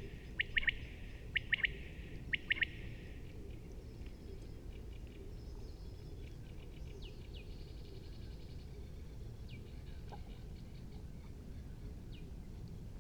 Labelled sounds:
Common Quail (Coturnix coturnix)
- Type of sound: song